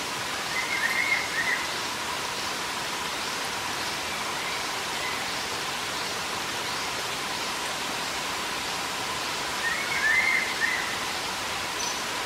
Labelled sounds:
Crested Serpent Eagle (Spilornis cheela)
- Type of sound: call
- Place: Changkran Roy Community-Based Ecotourism, Cambodia
- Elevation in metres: 110
- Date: 2023-12-15 10:30
- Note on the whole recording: The battery in my ZOOM H5 Handy recorder was flat so I made a video with my Canon G7X. High Pass Filter applied with Audacity. Sitting in Changkran Roy Community - based Ecotourism bird hide. 2 eagles soaring high talking with eachother. I think it is hard to hear the second eagle on the poor recording